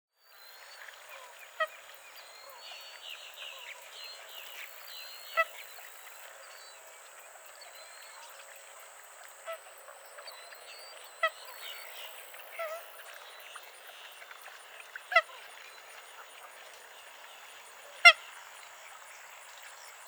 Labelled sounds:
American Coot (Fulica americana)
- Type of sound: call
- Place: Viera Wetlands, Florida, United States
- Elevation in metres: 10
- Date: 2013-11-18 10:48
- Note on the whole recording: calling among over 1/2 dozen nearby feeding coots in marsh